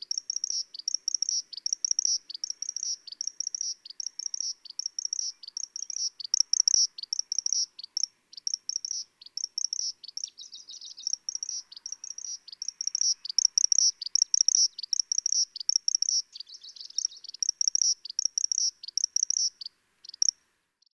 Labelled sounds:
Spotted Bush Warbler (Locustella thoracica)
- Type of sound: song